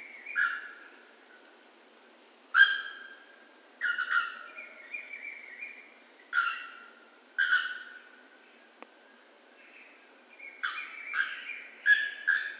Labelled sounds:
Bare-throated Bellbird (Procnias nudicollis)
- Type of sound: song